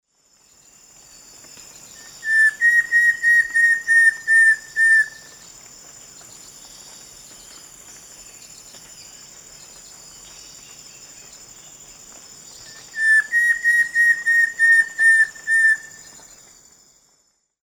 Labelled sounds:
Streak-chested Antpitta (Hylopezus perspicillatus)
- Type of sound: song
- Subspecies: periophthalmicus
- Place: Esmeraldas: Playa de Oro, village and vicinity, Río Santiago, Ecuador
- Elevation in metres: 70
- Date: 1997-04-20